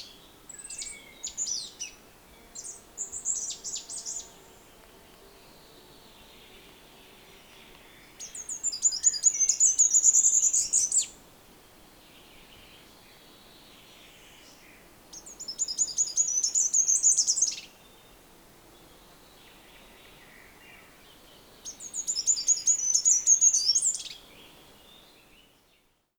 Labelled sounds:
Goldcrest (Regulus regulus)
- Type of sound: song